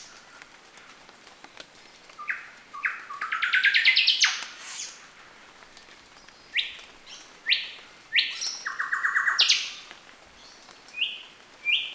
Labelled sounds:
Oriole Whistler (Pachycephala orioloides)
- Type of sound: song